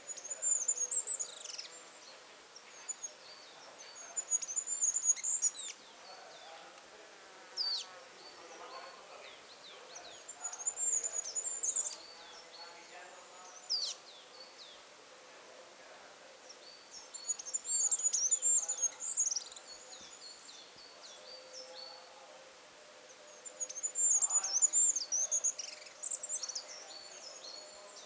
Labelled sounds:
Goldcrest (Regulus regulus)
- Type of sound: song